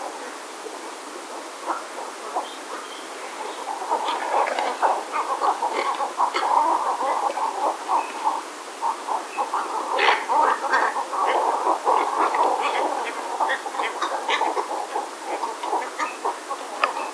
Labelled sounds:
Western Cattle Egret (Bubulcus ibis)
- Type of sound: call
- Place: Momas, Pyrénées-Atlantiques, Nouvelle-Aquitaine, France
- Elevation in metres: 150
- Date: 2024-01-25 17:30
- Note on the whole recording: Grouping at the dormitory, more than 100 individuals